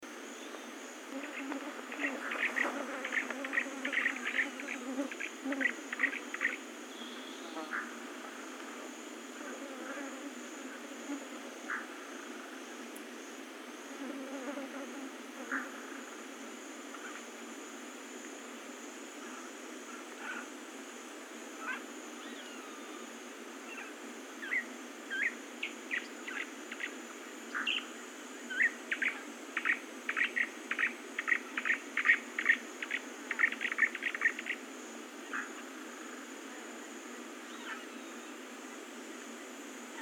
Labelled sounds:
Southern White-fringed Antwren (Formicivora grisea)
- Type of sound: song
- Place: Machadinho d'Oeste, Rondônia, Brazil
- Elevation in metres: 110
- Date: 2014-02-09 16:30